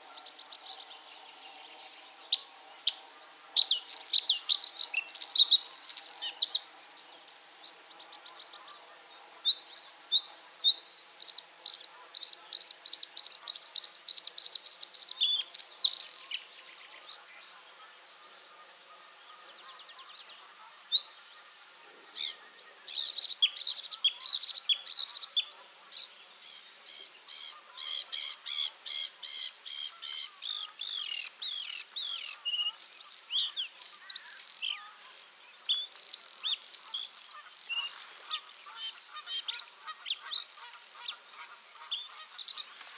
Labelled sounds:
Bluethroat (Luscinia svecica)
- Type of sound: song